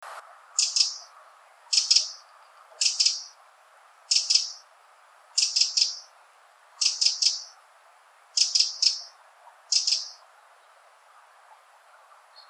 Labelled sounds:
Eurasian Wren (Troglodytes troglodytes)
- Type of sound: call
- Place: Augsburg, Siebentischwald, east of past Behringer Hof, Germany
- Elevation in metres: 500
- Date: 2017-08-15 19:00